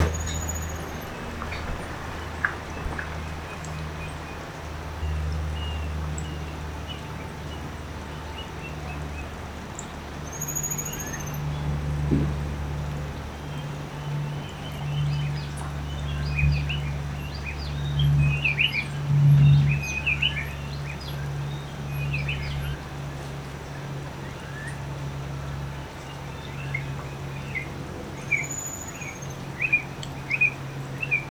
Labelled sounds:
Moustached Puffbird (Malacoptila mystacalis)
- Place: La Piñuela, Cocorná, Antioquia, Colombia
- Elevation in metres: 1100
- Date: 2023-01-11 10:00